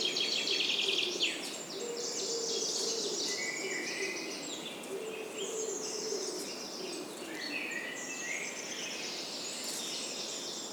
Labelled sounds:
Common Wood Pigeon (Columba palumbus)
- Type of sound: song